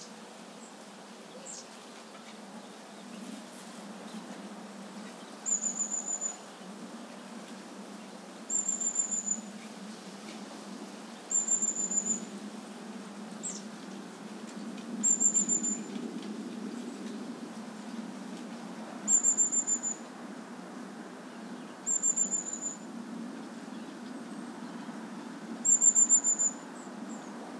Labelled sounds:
Long-tailed Tit (Aegithalos caudatus)
- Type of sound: call